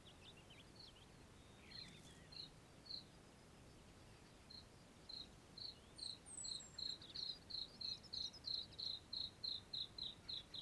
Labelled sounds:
Bluethroat (Luscinia svecica)
- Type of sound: song